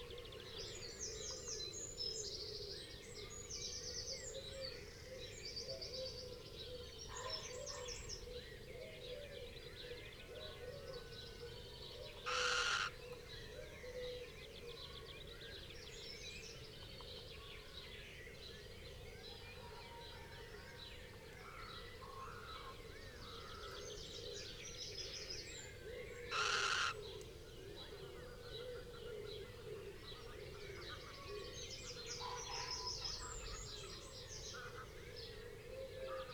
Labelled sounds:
Little Owl (Athene noctua)
- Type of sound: call